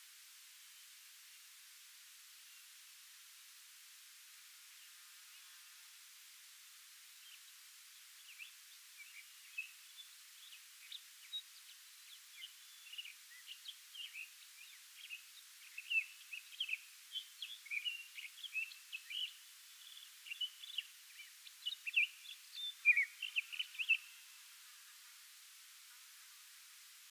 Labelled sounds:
Townsend's Solitaire (Myadestes townsendi)
- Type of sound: song